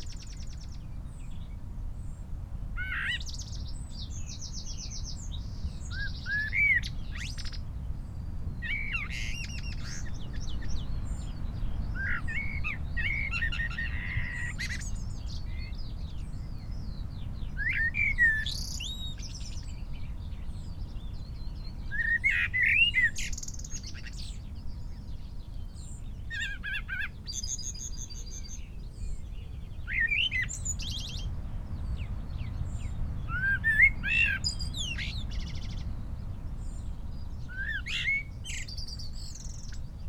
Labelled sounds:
Common Blackbird (Turdus merula)
- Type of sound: song